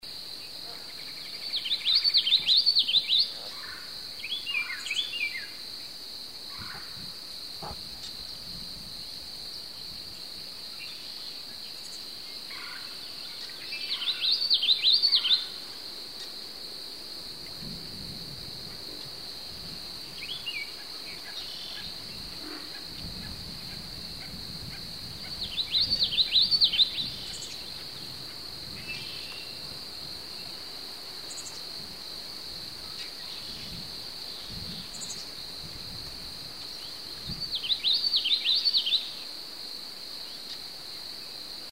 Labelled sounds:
Common Yellowthroat (Geothlypis trichas)
- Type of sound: song
- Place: St. Marks NWR, Wakulla County, Florida, United States
- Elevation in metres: 0
- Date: 2021-05-09 06:33
- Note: In addition to the Northern Mocking Bird and Boat-tailed Grackle in the background, Pig Frogs and an a tree frog can be heard